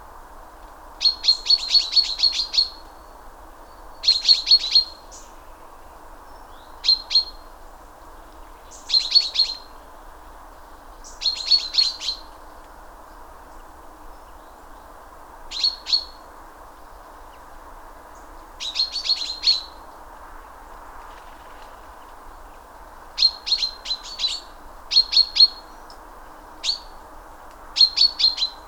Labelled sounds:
Common Chaffinch (Fringilla coelebs)
- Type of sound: call